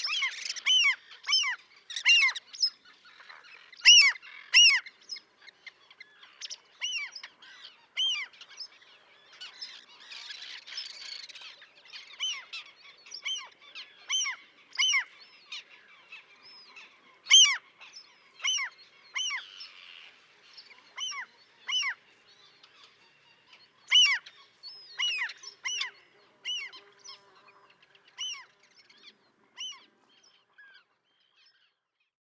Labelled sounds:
Common Tern (Sterna hirundo)
- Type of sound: alarm call